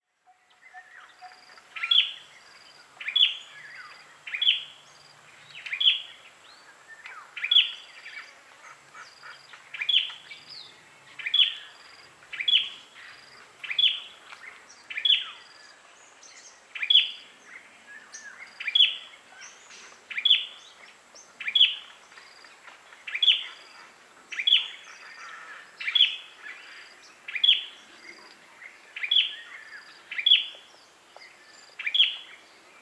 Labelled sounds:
Ashy Tailorbird (Orthotomus ruficeps)
- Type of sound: duet, song
- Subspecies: cineraceus
- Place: Kuala Selangor, Selangor., Malaysia
- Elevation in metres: 10
- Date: 2017-01-15 09:21